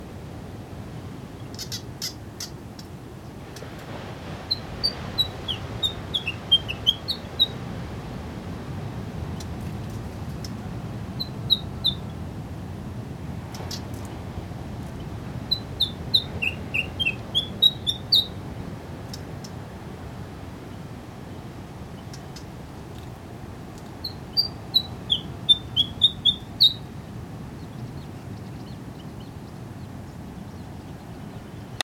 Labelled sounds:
Olive Sunbird (Cyanomitra olivacea)
- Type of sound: song
- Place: Cebe, South Africa
- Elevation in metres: 10
- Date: 2015-06-27 08:30
- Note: Song and calls given by an adult from indigenous bush